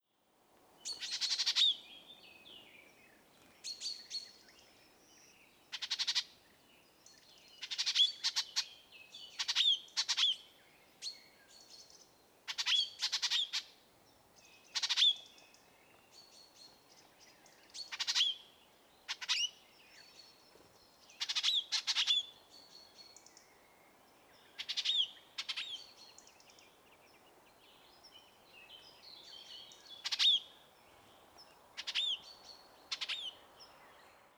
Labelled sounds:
Icterine Warbler (Hippolais icterina)
- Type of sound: alarm call, call
- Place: Rootsivere, Muhu, Saare maakond, Estonia
- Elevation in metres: 20
- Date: 2020-07-12 06:00